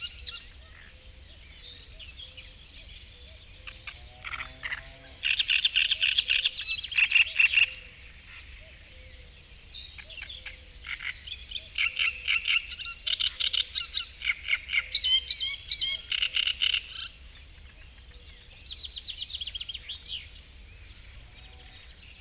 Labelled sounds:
Marsh Frog (Pelophylax ridibundus)
- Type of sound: advertisement call